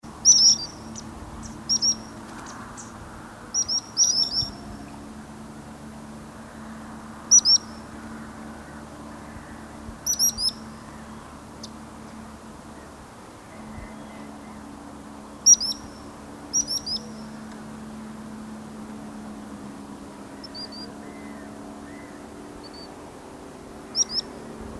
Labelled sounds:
Common Sandpiper (Actitis hypoleucos)
- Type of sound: Call
- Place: Tuusula, Tuomalanranta, Finland
- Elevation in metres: 48
- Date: 2011-08-07